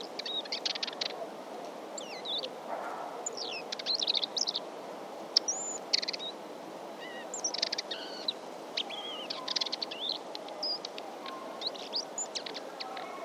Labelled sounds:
Dartford Warbler (Curruca undata)